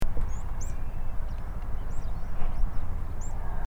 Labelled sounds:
European Rock Pipit (Anthus petrosus)
- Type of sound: flight call
- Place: Clumlie Junction (North-bound) (near Dunrossness), Shetland Islands, Scotland, United Kingdom
- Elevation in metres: 0
- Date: 2020-11-24 11:00
- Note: Flight calls from birds at edge of voe; some variation in shape of sonograms